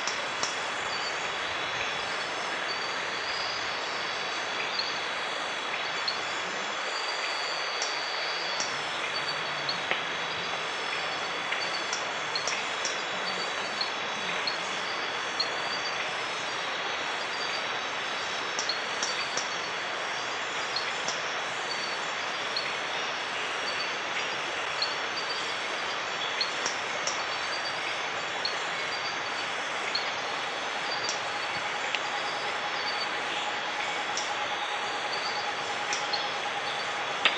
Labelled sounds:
Black-capped Screech Owl (Megascops atricapilla)
- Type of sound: song